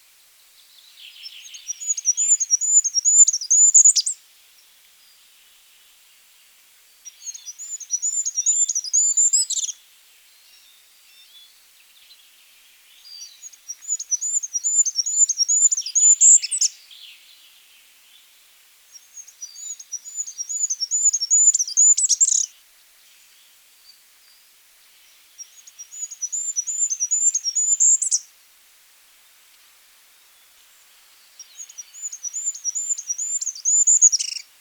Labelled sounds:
Goldcrest (Regulus regulus)
- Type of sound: song
- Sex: male
- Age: adult
- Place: Arrondissement d'Avranches (near Jullouville), Manche, Normandie, France
- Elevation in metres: 10
- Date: 2023-05-17 10:22